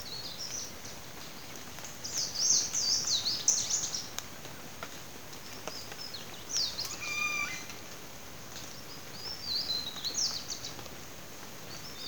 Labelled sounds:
Louisiana Waterthrush (Parkesia motacilla)
- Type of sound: song